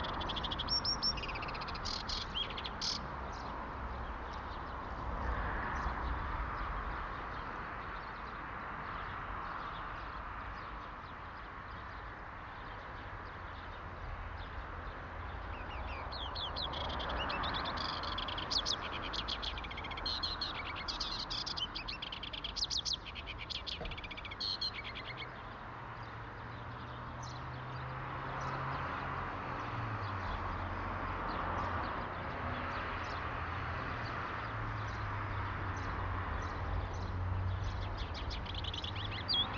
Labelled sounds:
Sykes's Warbler (Iduna rama)
- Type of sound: song